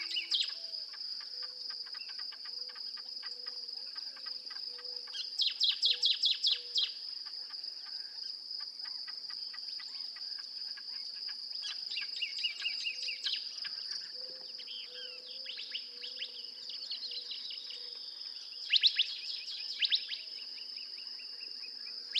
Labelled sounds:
Canyon Towhee (Melozone fusca)
- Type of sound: song